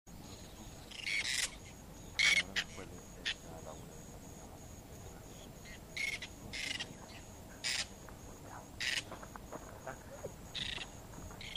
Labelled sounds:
Whiskered Tern (Chlidonias hybrida)
- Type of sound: alarm call, begging call, call, flight call
- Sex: female, male
- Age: juvenile
- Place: brazo del este, sevilla, andalucía, Spain
- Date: 2015-08-01